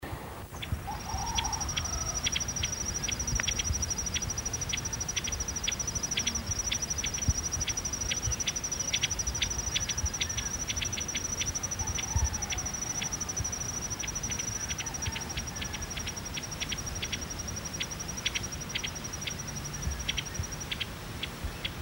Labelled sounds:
Tooth-billed Tanager (Piranga lutea)
- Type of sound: call
- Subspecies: lutea
- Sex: male
- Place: Azuay: upper Yunguilla Valley, Ecuador
- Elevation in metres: 1650
- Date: 2009-03-08